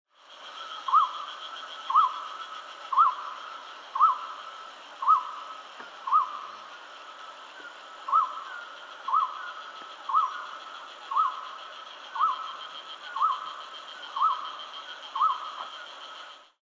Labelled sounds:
Golden-throated Barbet (Psilopogon franklinii)
- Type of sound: song
- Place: Eagle Nest, Sessni area and lower, Arrunachal Pradesh, India
- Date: 2018-04-02 16:00